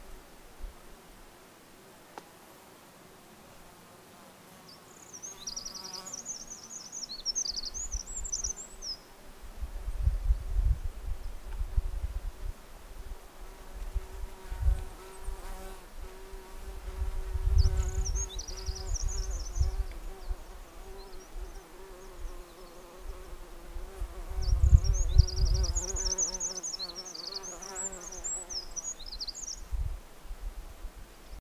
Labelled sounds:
Eurasian Wren (Troglodytes troglodytes)
- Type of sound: song